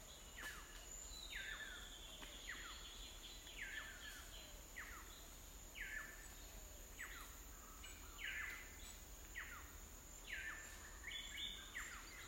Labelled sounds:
Rosy Thrush-tanager (Rhodinocichla rosea)
- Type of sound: call
- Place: Old Gamboa Road, Panama Province, Panama
- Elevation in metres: 80
- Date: 2021-04-11 10:00
- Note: Bird calling with what I believe is a different sounding response towards the end. Must have been 10m away and low to the ground